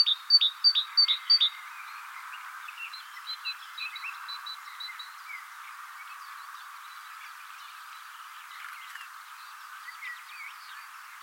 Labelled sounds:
Great Tit (Parus major)
- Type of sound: song